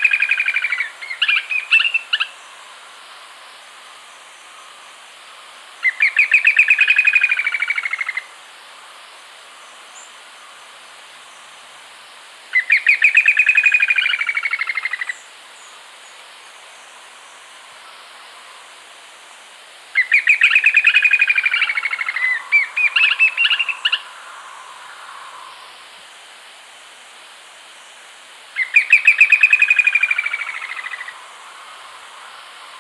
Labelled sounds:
Dusky Antbird (Cercomacroides tyrannina)